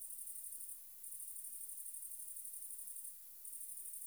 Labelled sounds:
Great Green Bush-cricket (Tettigonia viridissima)
- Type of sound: calling song
- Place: Plasmolen, Riethorsterweg, Netherlands
- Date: 2023-07-08